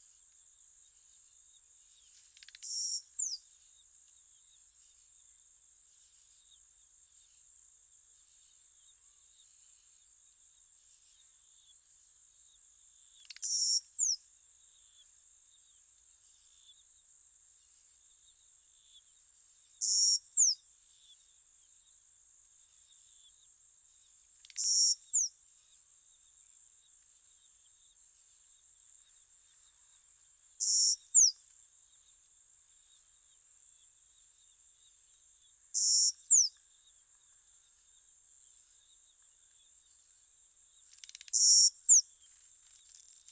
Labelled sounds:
Blue-black Grassquit (Volatinia jacarina)
- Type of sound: song